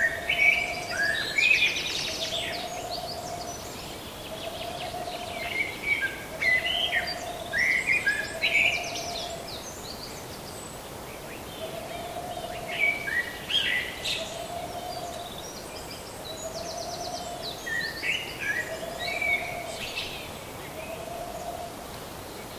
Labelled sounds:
Boreal Owl (Aegolius funereus)
- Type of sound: song